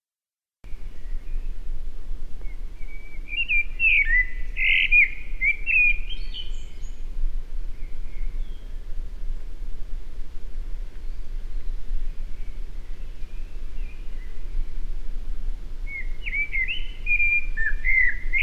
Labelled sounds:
Common Blackbird (Turdus merula)
- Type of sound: song
- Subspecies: cabrerae
- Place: Parque natural do ribeiro Frio, Madeira, Portugal
- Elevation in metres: 850
- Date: 2011-05-26 17:00
- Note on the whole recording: Deciduous forest. Background: the voice of smal flock of Regulus madeirensis (formerly Regulus regulus madeirensis)